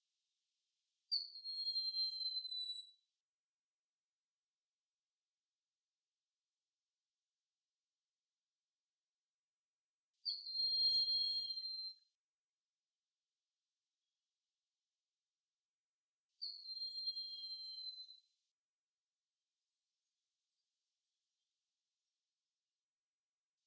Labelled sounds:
Broad-winged Hawk (Buteo platypterus)
- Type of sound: call
- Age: adult
- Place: Cold Lake, Bonnyville No. 87, Alberta, Canada
- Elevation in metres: 550
- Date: 2014-05-28 07:30